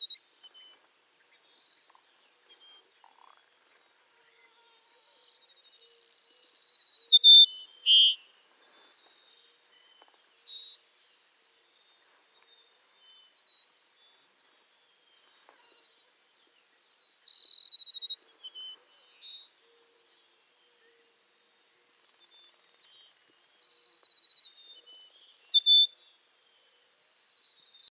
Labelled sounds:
Cassin's Sparrow (Peucaea cassinii)
- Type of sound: song